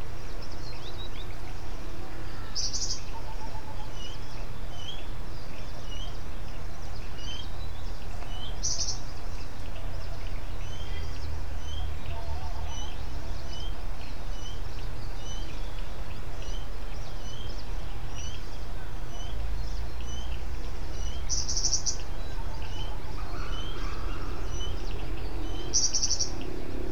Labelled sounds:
White-bellied Blue Robin (Sholicola albiventris)
- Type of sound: song